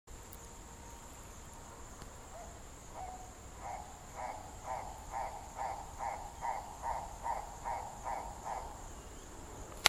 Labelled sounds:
Fischer's Turaco (Tauraco fischeri)
- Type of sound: call, song
- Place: Gede Forest Station, Arabuko-Sokoke Forest, Kenya
- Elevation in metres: 0
- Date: 2007-07-21 11:30